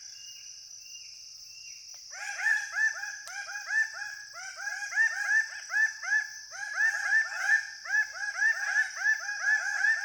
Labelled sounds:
Red Bird-of-paradise (Paradisaea rubra)
- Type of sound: song